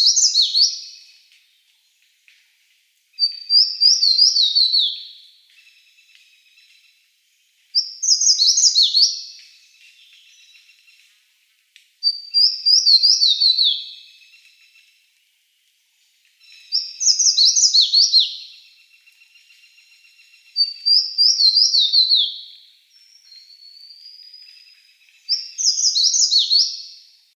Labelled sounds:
Limestone Leaf Warbler (Phylloscopus calciatilis)
- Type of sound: song